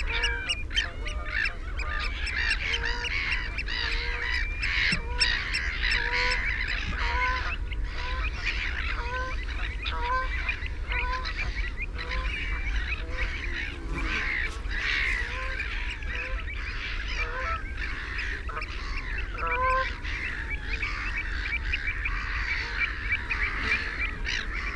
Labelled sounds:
Black-headed Gull (Chroicocephalus ridibundus)
- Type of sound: call